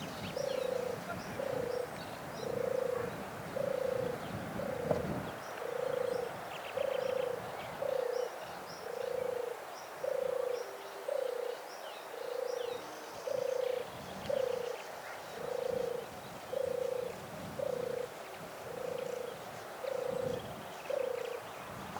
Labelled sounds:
European Turtle Dove (Streptopelia turtur)
- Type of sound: song
- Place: Gatteville-le-Phare, Manche, Normandie, France
- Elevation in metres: 0
- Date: 2020-05-16 10:00